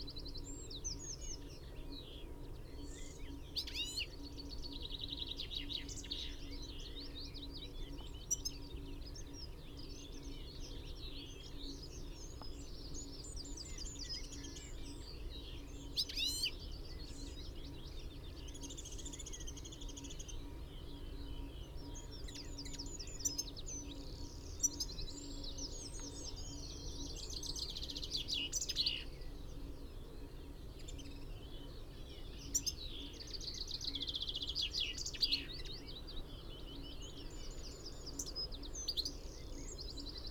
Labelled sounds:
European Goldfinch (Carduelis carduelis)